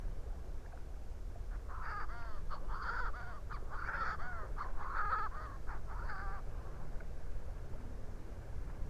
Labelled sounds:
Manx Shearwater (Puffinus puffinus)
- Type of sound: nocturnal flight call
- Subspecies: puffinus
- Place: Wicklow, County Wicklow, Ireland
- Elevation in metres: 0
- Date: 2022-05-01 00:00